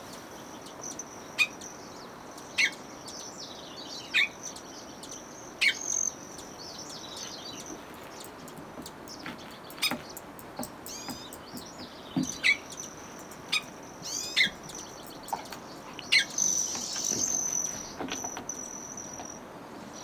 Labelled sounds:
Bullock's Oriole (Icterus bullockii)
- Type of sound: call
- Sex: male
- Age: adult
- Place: Lyons, Boulder County, Colorado, United States
- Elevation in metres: 1700
- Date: 2020-05-07 18:23
- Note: natural vocalization, "chuck"